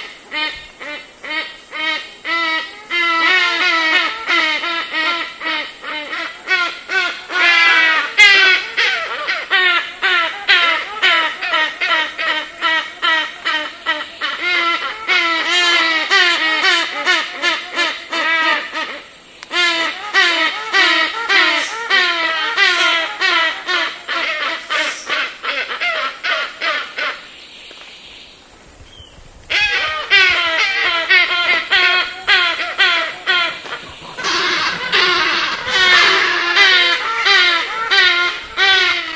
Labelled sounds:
Silvery-cheeked Hornbill (Bycanistes brevis)
- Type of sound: call